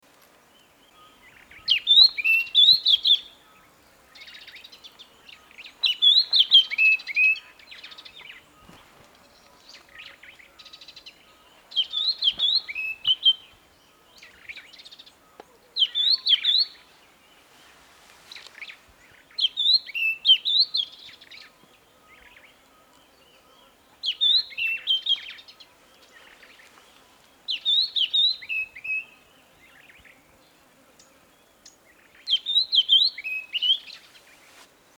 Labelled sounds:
White-browed Scrub Robin (Cercotrichas leucophrys)
- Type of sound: song
- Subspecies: zambesiana
- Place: Kepsir Escarpment, West Pokot County, Kenya
- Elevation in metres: 1700
- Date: 2018-11-09 10:30